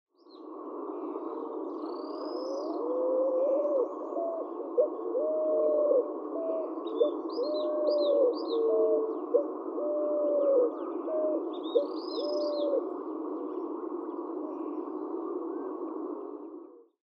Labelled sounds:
Picazuro Pigeon (Patagioenas picazuro)
- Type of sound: song
- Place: Taco Pozo, Chaco, Argentina
- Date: 2013-10-22 07:00